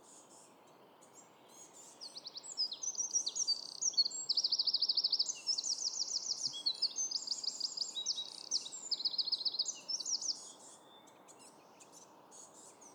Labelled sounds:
Eurasian Wren (Troglodytes troglodytes)
- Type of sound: song